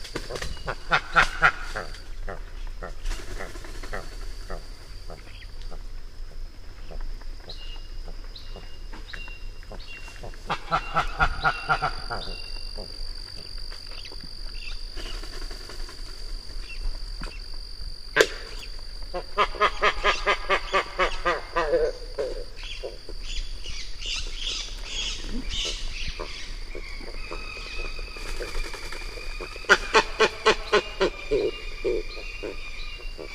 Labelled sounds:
Boat-billed Heron (Cochlearius cochlearius)
- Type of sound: call